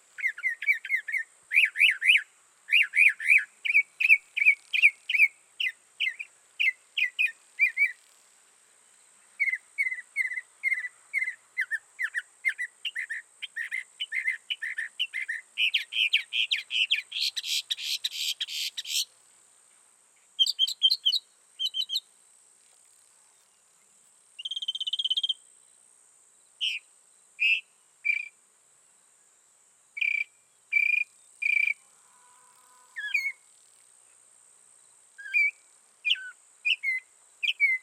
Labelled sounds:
Northern Mockingbird (Mimus polyglottos)
- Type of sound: song